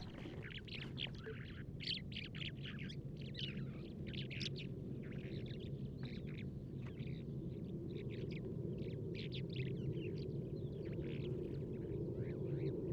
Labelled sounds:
Bimaculated Lark (Melanocorypha bimaculata)
- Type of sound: flight call
- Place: Dubai, United Arab Emirates
- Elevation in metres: 100
- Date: 2023-10-25 08:30